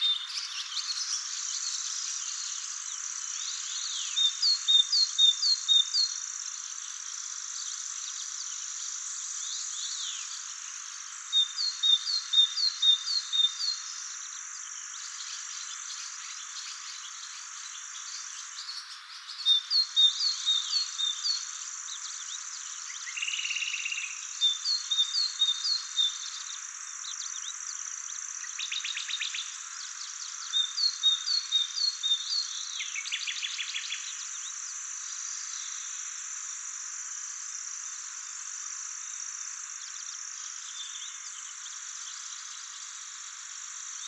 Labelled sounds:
Lanceolated Warbler (Locustella lanceolata)
- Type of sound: song
- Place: Baikal Ringing Station, Tankhoy, Irkutsk, Russian Federation
- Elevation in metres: 440
- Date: 2018-06-04 04:51